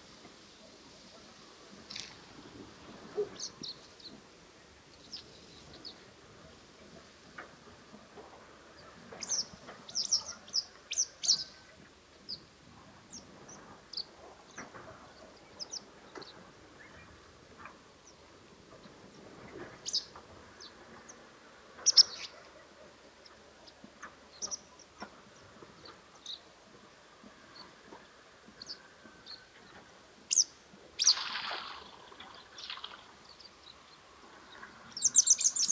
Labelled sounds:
Buff-bellied Pipit (Anthus rubescens)
- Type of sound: call